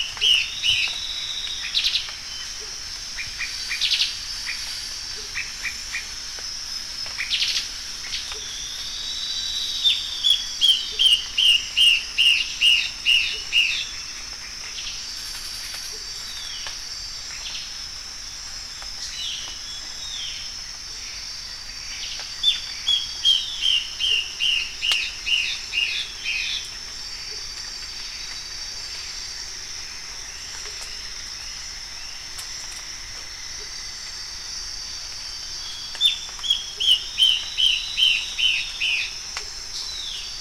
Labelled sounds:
Yellow-browed Antbird (Hypocnemis hypoxantha)
- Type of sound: song